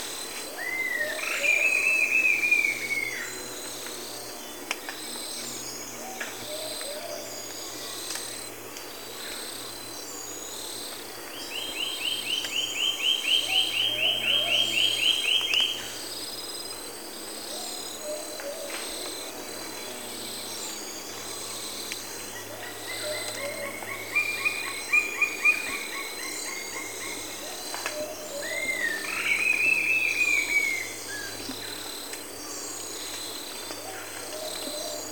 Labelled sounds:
Dusky-tailed Flatbill (Ramphotrigon fuscicauda)
- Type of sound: song
- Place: Fazenda Nova América, Brazil
- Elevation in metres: 280
- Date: 2018-07-18 09:24